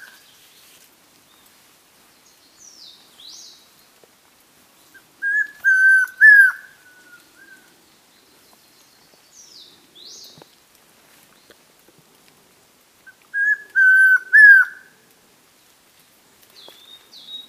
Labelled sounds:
Chestnut-crowned Antpitta (Grallaria ruficapilla)
- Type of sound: song